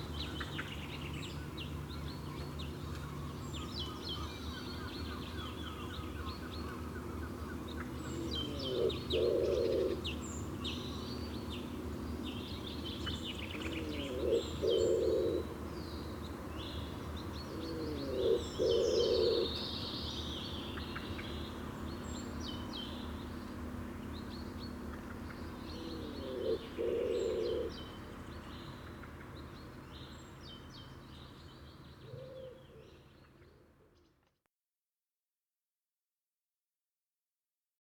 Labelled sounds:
Common Wood Pigeon (Columba palumbus)
- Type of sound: song